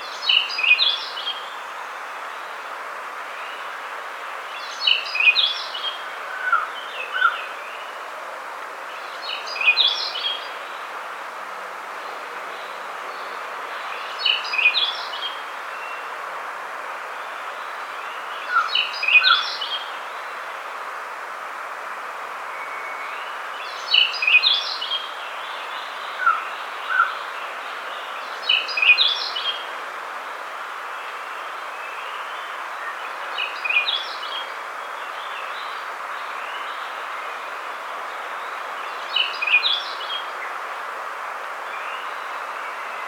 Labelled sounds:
Black-headed Nightingale-Thrush (Catharus mexicanus)
- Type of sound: song